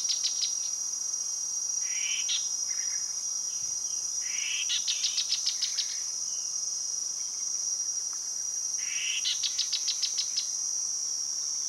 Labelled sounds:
Chestnut-capped Babbler (Timalia pileata)
- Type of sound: call